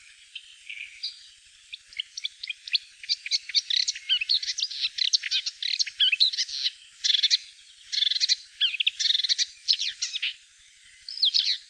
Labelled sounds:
Marsh Warbler (Acrocephalus palustris)
- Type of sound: song
- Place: Biosphärenreservat Spreewald (near Alt Zauche-Wußwerk), Brandenburg, Germany
- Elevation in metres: 50
- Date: 2013-05-20 07:00